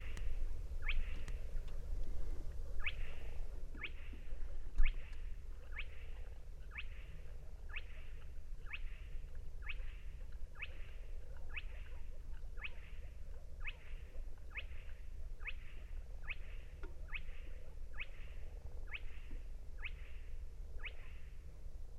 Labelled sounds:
Spotted Crake (Porzana porzana)
- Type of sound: song
- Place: Skytteholm, Ekerö Municipality, Stockholms län, Sweden
- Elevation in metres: 3
- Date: 2020-04-19 22:00
- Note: Recording was not modified except made mp3